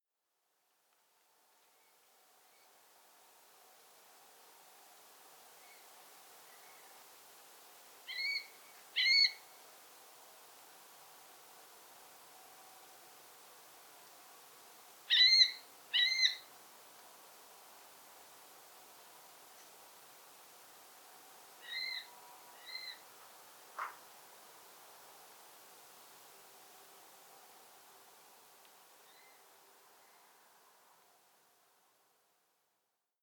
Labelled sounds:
Little Grebe (Tachybaptus ruficollis)
- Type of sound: flight call
- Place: Arnhem, Arnhem, Gelderland, Netherlands
- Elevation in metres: 10
- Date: 2015-09-03 02:20
- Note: Weeeh-call